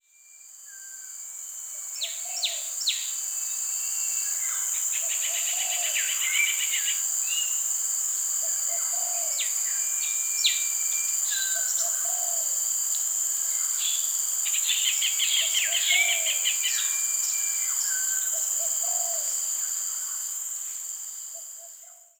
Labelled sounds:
Pied Triller (Lalage nigra)
- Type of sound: song, subsong
- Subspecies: striga
- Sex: male
- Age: adult
- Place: Singapore Kranji Marshes, Singapore
- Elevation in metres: 0
- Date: 2023-04-29 13:30